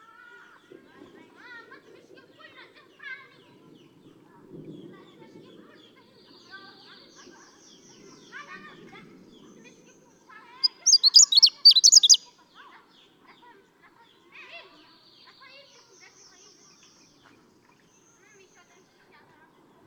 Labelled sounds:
Souimanga Sunbird (Cinnyris sovimanga)
- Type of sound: song